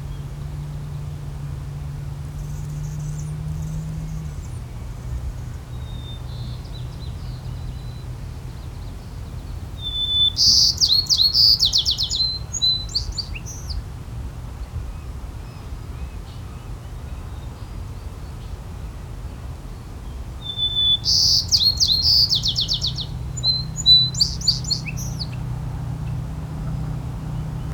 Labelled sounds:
White-crowned Sparrow (Zonotrichia leucophrys)
- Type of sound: song